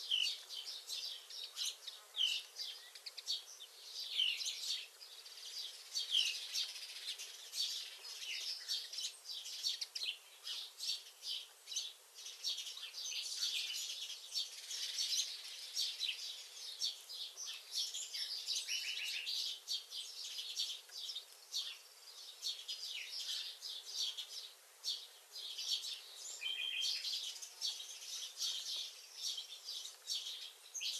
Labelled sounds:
House Sparrow (Passer domesticus)